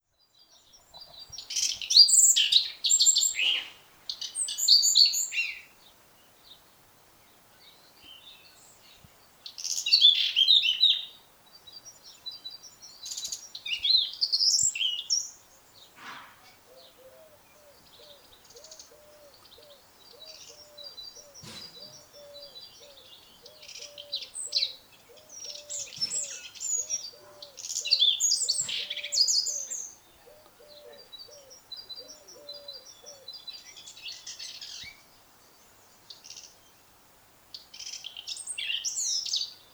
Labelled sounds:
Common Redstart (Phoenicurus phoenicurus)
- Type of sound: song
- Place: Civitella del Tronto, TE, Italy
- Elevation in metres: 600
- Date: 2019-04-20 10:30